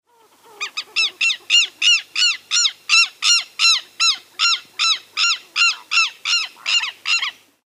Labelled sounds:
Southern Lapwing (Vanellus chilensis)
- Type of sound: song
- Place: Saladillo, Buenos Aires, Argentina